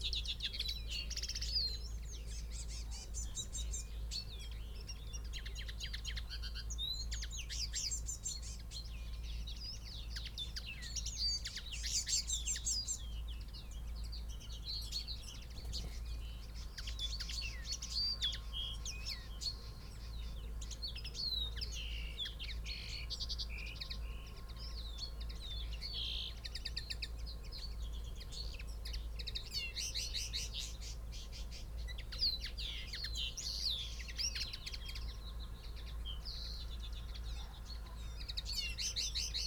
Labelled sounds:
Common Linnet (Linaria cannabina)
- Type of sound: song